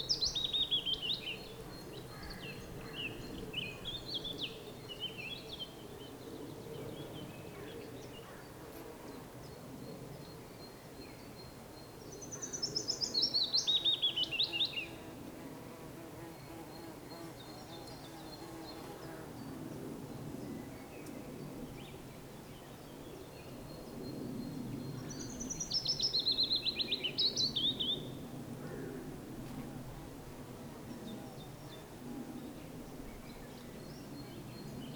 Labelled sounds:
Willow Warbler (Phylloscopus trochilus)
- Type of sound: song